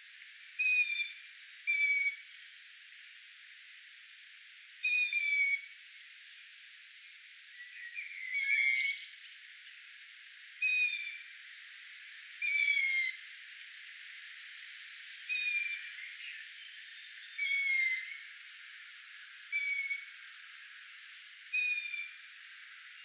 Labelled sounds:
Long-eared Owl (Asio otus)
- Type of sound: begging call